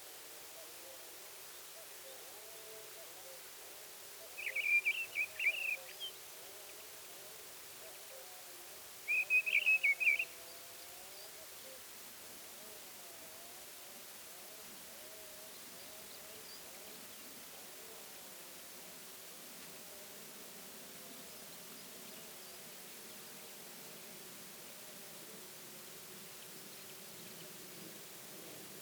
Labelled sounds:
Mistle Thrush (Turdus viscivorus)